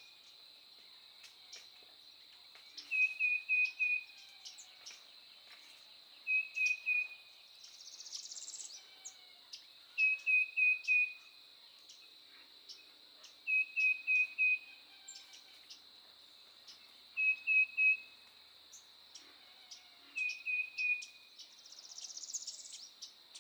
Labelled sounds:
Tufted Titmouse (Baeolophus bicolor)
- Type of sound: song